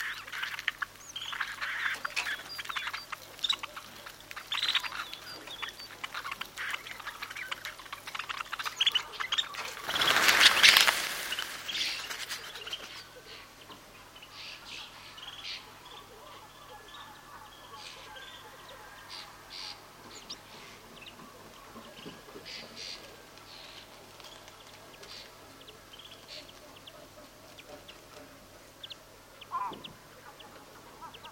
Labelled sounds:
Snow Bunting (Plectrophenax nivalis)